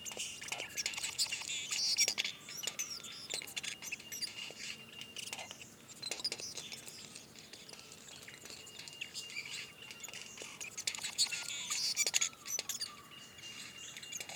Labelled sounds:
Regent Bowerbird (Sericulus chrysocephalus)